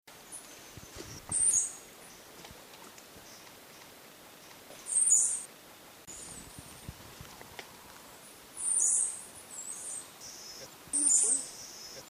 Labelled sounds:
Uniform Finch (Haplospiza unicolor)
- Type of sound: song
- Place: Araponga, Minas Gerais, Brazil
- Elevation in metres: 950
- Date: 2013-06-01 11:00